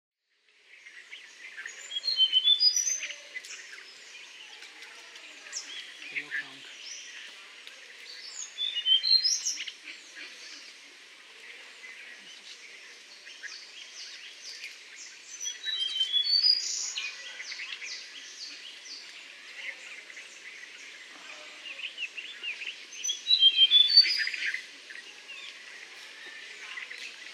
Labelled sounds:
Tickell's Blue Flycatcher (Cyornis tickelliae)
- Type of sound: song
- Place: Chinnar Wildlife Sanctuary--Chinnar, Tiruppur County, Tamil Nadu, India
- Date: 2017-04-16 10:45